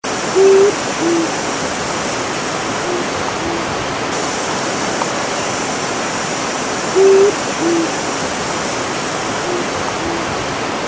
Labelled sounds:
Squatter Pigeon (Geophaps scripta)
- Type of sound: call
- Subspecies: peninsulae
- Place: Granite Gorge, Mareeba, Queensland, Australia
- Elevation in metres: 400
- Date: 2014-12-14 08:30